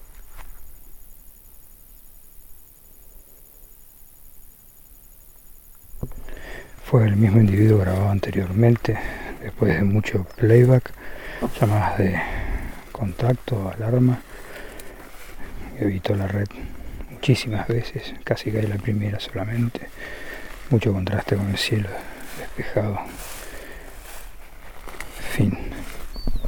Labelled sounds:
Ibera Seedeater (Sporophila digiacomoi)
- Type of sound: song